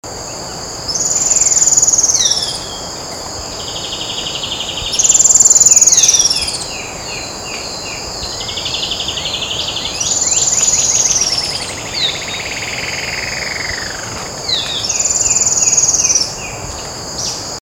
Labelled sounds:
Brown-bellied Stipplethroat (Epinecrophylla gutturalis)
- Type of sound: song
- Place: Suriname Arapahu, Muskita krikri, Suriname
- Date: 2005-06-03